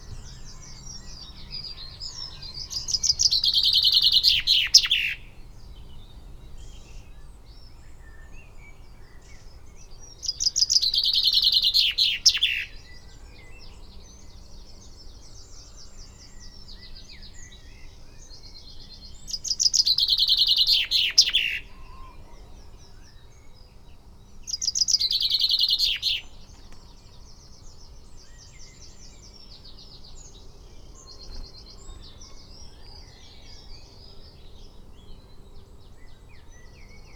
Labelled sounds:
Common Chaffinch (Fringilla coelebs)
- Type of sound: song